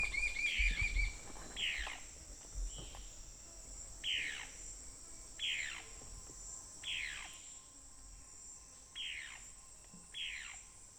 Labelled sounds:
Reddish-winged Bare-eye (Phlegopsis erythroptera)
- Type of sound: call, calls at antswarm
- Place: Brazil Tupana, Brazil
- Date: 2009-04-13